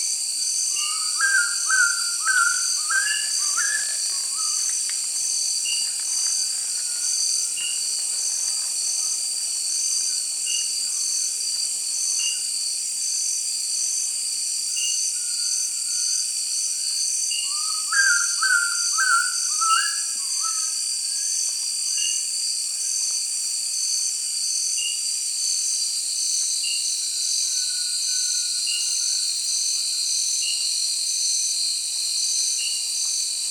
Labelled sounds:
Oriental Bay Owl (Phodilus badius)
- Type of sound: song
- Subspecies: badius
- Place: My Nature Resort, Sepilok, Malaysia
- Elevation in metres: 40
- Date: 2018-02-17 21:30